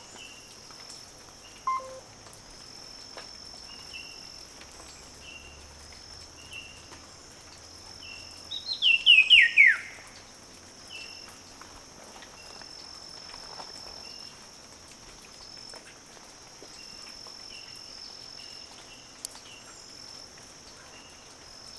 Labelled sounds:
Sumichrast's Wren (Hylorchilus sumichrasti)
- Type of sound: song